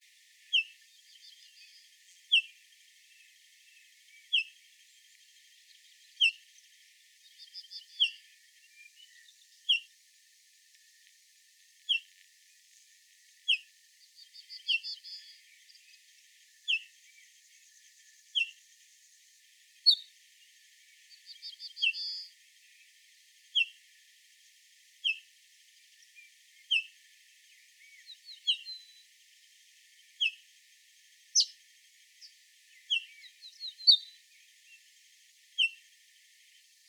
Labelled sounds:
Ortolan Bunting (Emberiza hortulana)
- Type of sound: alarm call
- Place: Babakale Köyü, Ayvacık, Çanakkale, Turkey
- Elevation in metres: 320
- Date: 2019-05-18 17:07